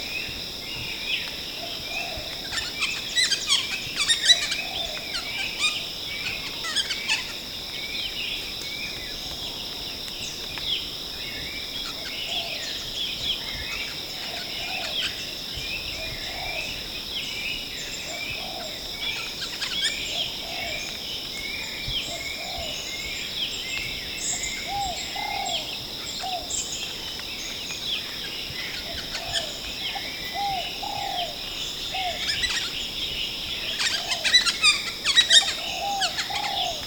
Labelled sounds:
Red-breasted Parakeet (Psittacula alexandri)
- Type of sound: song
- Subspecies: alexandri
- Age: adult
- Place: Kaliurang Timur, Pakem, Sleman, DI Yogyakarta, Indonesia
- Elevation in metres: 900
- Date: 2021-07-01 07:30
- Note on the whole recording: Normalized to -3 dB, high pass filter at 500hz, low pass filter at 6000hz. Behavior: perching up to 30 m on the trees, calling other individual (who were seen later). Habitat: secondary forest, Weather: clear